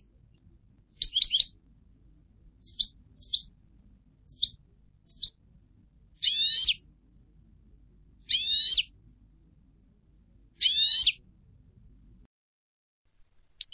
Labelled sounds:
European Goldfinch (Carduelis carduelis)
- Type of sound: song